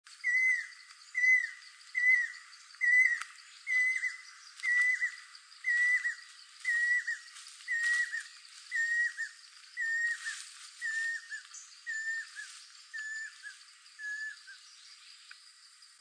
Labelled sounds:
Banded Kingfisher (Lacedo pulchella)
- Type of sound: song
- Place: Tambon Mae Ya Nang Kao, Amphoe Khura Buri, Chang Wat Phang-nga, Thailand
- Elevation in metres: 110
- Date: 2018-04-17 16:00